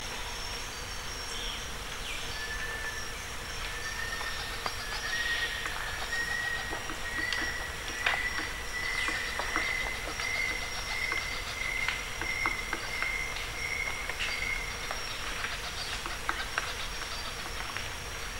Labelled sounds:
Little Tinamou (Crypturellus soui)
- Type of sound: song
- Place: Sabana de Piedra - Santa Maria road, Monagas, Venezuela
- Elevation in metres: 800
- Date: 2003-07-31 17:30
- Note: ID certainty 100%. (Archiv. tape 174 side B track 4 seq. A)